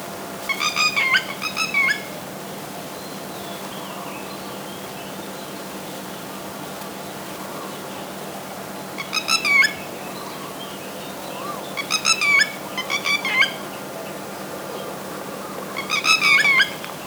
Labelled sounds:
Red-wattled Lapwing (Vanellus indicus)
- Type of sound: call, song
- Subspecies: atronuchalis
- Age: adult
- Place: Laem Phak Bia (near ตำบล แหลมผักเบี้ย), อำเภอ บ้านแหลม, เพชรบุรี, Thailand
- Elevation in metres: 10
- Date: 2024-02-25 09:00